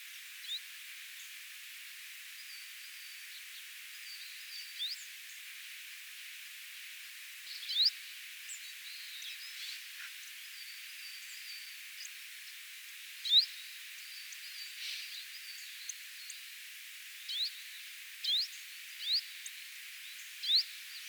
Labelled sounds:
Common Rosefinch (Carpodacus erythrinus)
- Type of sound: call
- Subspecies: grebnitskii
- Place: Baikal Ringing Station, Tankhoy, Irkutsk, Russian Federation
- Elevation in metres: 440
- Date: 2018-05-23 07:14